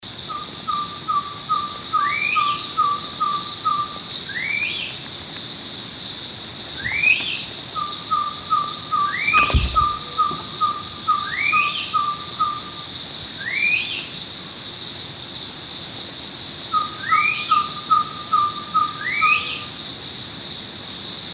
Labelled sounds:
Makira Honeyeater (Meliarchus sclateri)
- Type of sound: call
- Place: Baranaigasi Ridge, Makira, Solomon Islands
- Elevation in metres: 900
- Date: 2006-12-04 05:15
- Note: Not seen. Tape ref. B 33-37